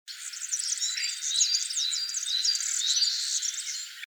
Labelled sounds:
European Serin (Serinus serinus)
- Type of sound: song
- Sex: male
- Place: Gedser, Danmarksgade, Denmark
- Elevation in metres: 8
- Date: 2017-04-30 07:13